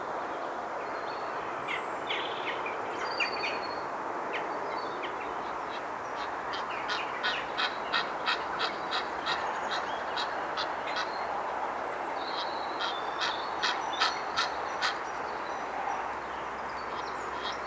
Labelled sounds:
Egyptian Goose (Alopochen aegyptiaca)